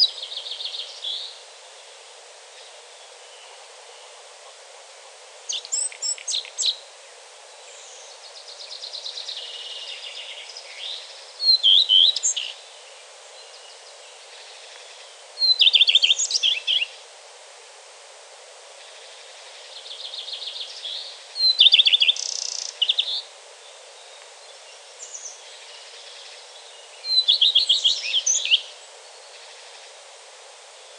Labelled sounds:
Common Redstart (Phoenicurus phoenicurus)
- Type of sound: song